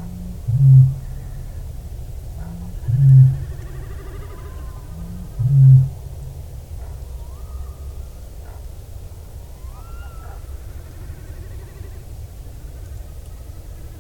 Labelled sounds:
Eurasian Bittern (Botaurus stellaris)
- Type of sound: song